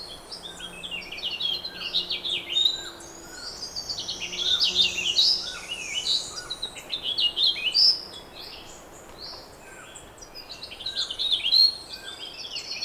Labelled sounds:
Russet-crowned Warbler (Myiothlypis coronata)